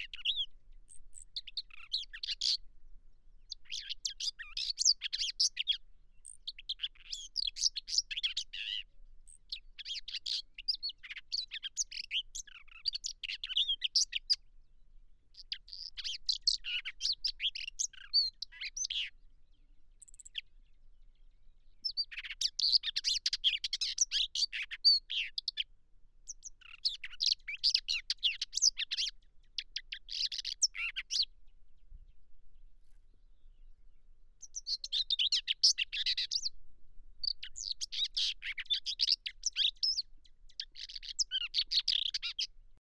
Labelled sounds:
Common Whitethroat (Curruca communis)
- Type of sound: song